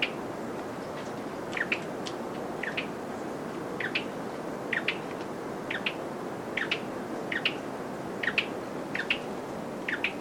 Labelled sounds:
Emerald-bellied Puffleg (Eriocnemis aline)
- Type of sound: song